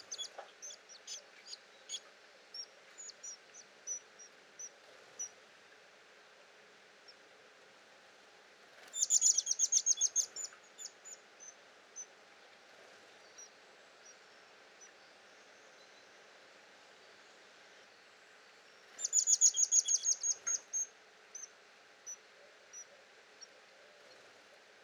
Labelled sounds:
White-throated Dipper (Cinclus cinclus)
- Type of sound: begging call